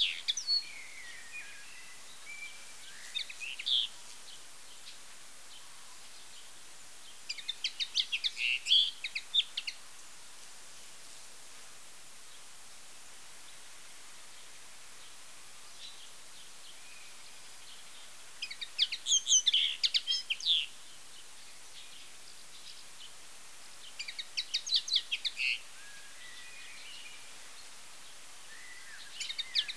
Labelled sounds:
Common Linnet (Linaria cannabina)